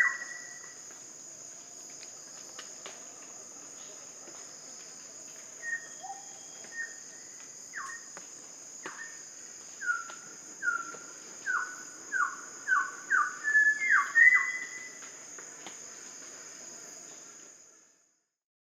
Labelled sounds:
Black-chinned Whistler (Pachycephala mentalis)
- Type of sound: song